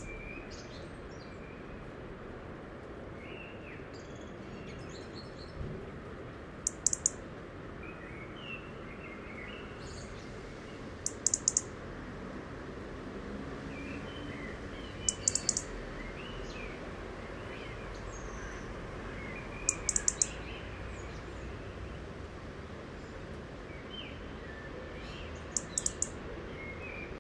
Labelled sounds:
European Robin (Erithacus rubecula)
- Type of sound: call